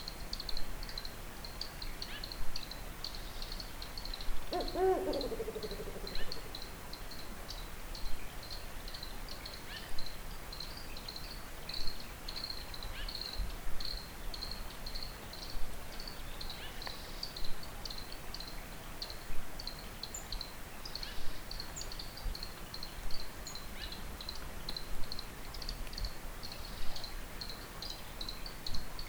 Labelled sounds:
Lesser Horned Owl (Bubo magellanicus)
- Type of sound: song